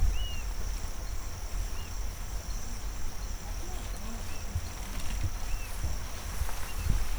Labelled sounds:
Black-and-white Hawk-Eagle (Spizaetus melanoleucus)
- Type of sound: flight call
- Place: Fazenda Monte Azul, Cachoeiras de Macacu, Rio de Janeiro, Brazil
- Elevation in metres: 400
- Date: 2020-02-29 13:30